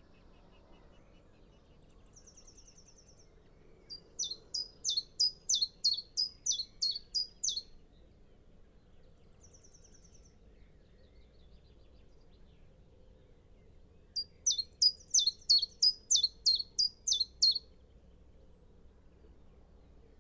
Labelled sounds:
Common Chiffchaff (Phylloscopus collybita)
- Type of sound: song